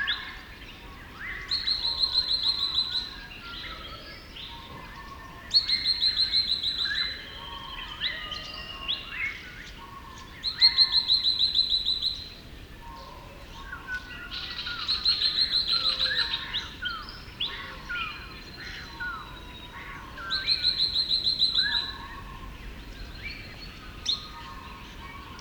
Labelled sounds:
Brown Treecreeper (Climacteris picumnus)
- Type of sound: song